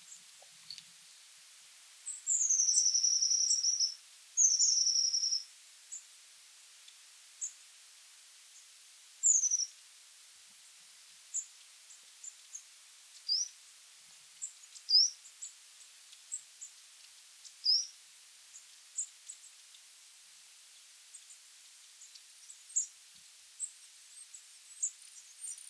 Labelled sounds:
Long-tailed Tit (Aegithalos caudatus)